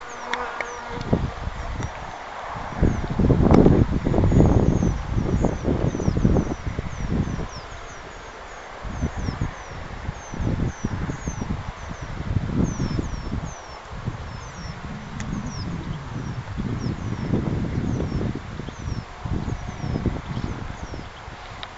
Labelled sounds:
Eurasian Penduline Tit (Remiz pendulinus)
- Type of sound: call
- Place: Stemasy, Russian Federation
- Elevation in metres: 110
- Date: 2012-07-23